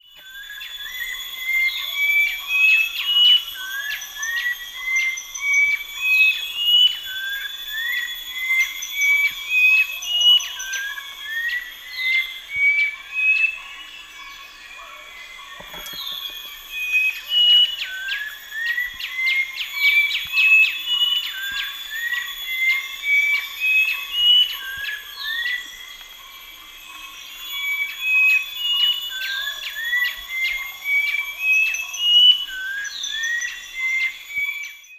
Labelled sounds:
Sooty-capped Babbler (Malacopteron affine)
- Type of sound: song
- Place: Kampar Peninsula, Pelalawan Regency, Riau, Indonesia
- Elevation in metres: 20
- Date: 2020-09-28 17:00
- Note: HPF -6dB Amplify -3dB